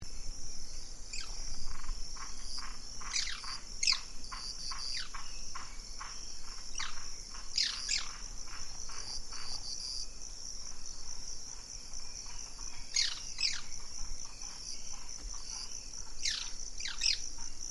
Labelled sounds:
White-bearded Manakin (Manacus manacus)
- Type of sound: call
- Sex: female
- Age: juvenile
- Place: Reserva Ecológica de Guapi Açu (REGUA), RJ, Brazil
- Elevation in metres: 30
- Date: 2011-11-14 16:21
- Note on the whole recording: Assorted downslurred trilly vocalizations, from a pair. Bird perched atop a large shrub near the wetland ponds